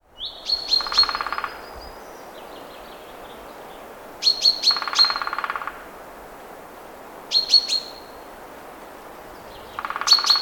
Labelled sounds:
Lesser Spotted Woodpecker (Dryobates minor)
- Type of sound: drumming
- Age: adult
- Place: Virrat, Upper Pirkanmaa, Pirkanmaa, Finland
- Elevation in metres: 130
- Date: 2021-04-10 10:00
- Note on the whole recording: The woodpecker suddenly came to the place and started drumming. Chaffinch didn't like that and got upset, soon woodpecker continued away